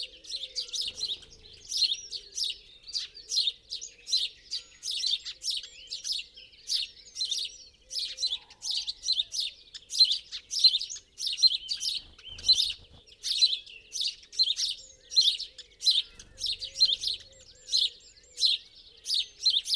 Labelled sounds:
House Sparrow (Passer domesticus)
- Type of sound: call